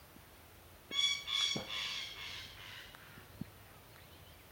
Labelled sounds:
Coqui Francolin (Campocolinus coqui)
- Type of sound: song
- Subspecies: hubbardi
- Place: Lake Naivasha, Kenya
- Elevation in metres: 1880
- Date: 2023-04-16 12:30